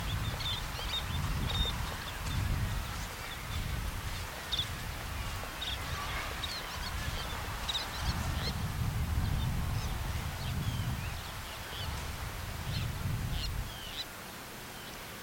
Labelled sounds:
Least Tern (Sternula antillarum)
- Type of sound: alarm call, call
- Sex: female, male
- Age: adult
- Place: Belmar, Monmouth County, New Jersey, United States
- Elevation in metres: 0
- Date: 2020-07-03 09:00
- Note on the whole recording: Belmar Natural Beach Area